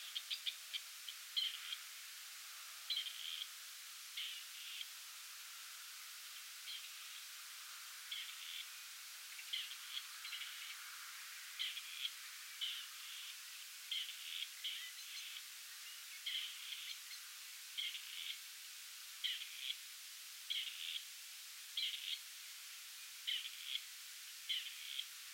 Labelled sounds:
Grey Partridge (Perdix perdix)